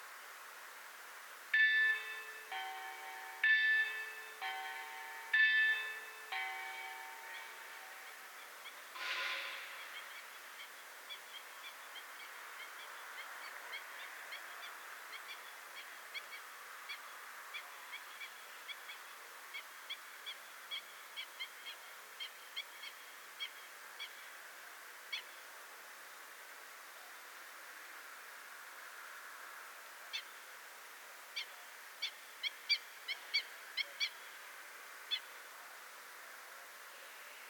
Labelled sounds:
Black-winged Stilt (Himantopus himantopus)
- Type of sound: nocturnal flight call
- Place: Plaça Vila VNG - Catalunya, Spain
- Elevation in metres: 20
- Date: 2021-05-22 03:40